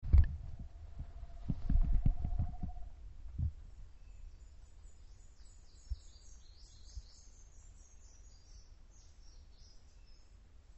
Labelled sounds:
Undulated Antpitta (Grallaria squamigera)
- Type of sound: song
- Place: RNA Loro Orejiamarillo, Jardín, Antioquia, Colombia
- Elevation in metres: 2900
- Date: 2018-06-28 06:00
- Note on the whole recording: Originally uploaded as mystery recording